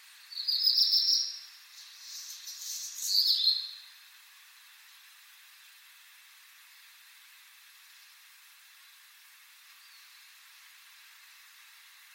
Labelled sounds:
Black Redstart (Phoenicurus ochruros)
- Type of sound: song